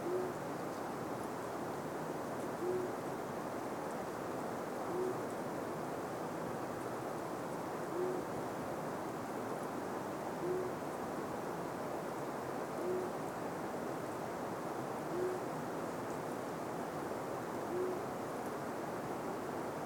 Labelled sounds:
Long-eared Owl (Asio otus)
- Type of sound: song